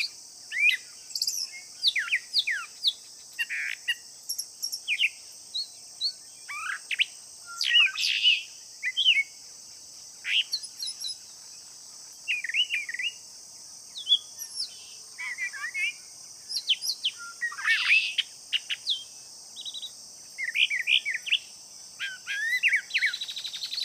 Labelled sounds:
Brown Thrasher (Toxostoma rufum)
- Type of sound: song